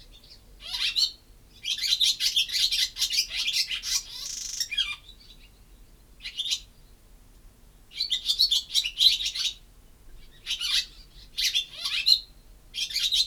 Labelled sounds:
Barn Swallow (Hirundo rustica)
- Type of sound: call